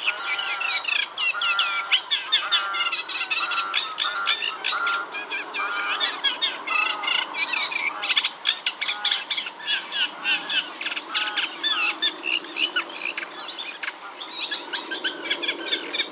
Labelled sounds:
Eurasian Reed Warbler (Acrocephalus scirpaceus)
- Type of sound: song